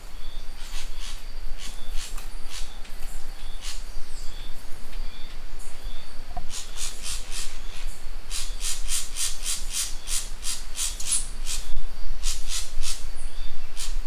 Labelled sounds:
Red-throated Ant Tanager (Habia fuscicauda)
- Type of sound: call
- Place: Río Mulaba, Santa Fe, Provincia de Veraguas, Panama
- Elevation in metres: 340
- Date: 2019-02-21 06:58